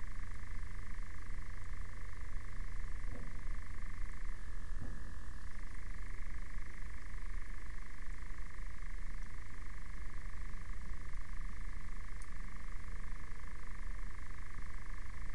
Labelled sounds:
European Nightjar (Caprimulgus europaeus)
- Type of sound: song